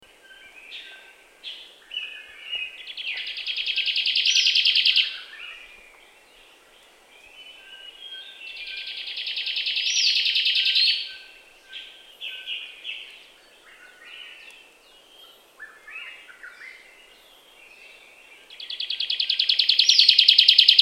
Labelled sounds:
Evergreen Forest Warbler (Bradypterus lopezi)
- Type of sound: song
- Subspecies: granti
- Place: Chowo Forest patch, Nyika NP, Zambia
- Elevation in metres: 2200
- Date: 2015-12-01 05:43